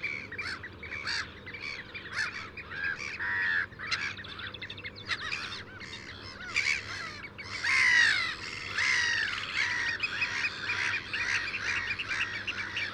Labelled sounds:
Eurasian Oystercatcher (Haematopus ostralegus)